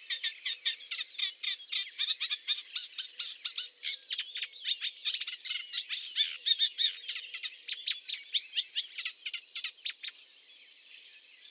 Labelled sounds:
Eurasian Reed Warbler (Acrocephalus scirpaceus)
- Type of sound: song